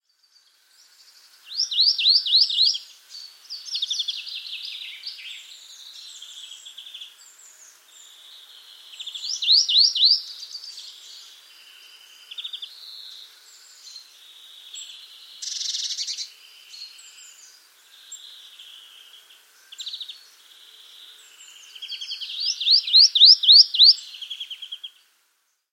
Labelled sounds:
Marsh Tit (Poecile palustris)
- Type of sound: song
- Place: Staupshaugen, Levanger, Nord-Trøndelag, Norway
- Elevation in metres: 20
- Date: 2017-04-07 12:30